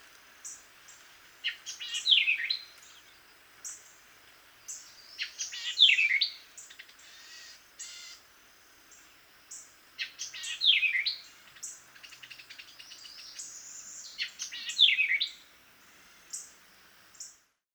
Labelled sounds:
White-eyed Vireo (Vireo griseus)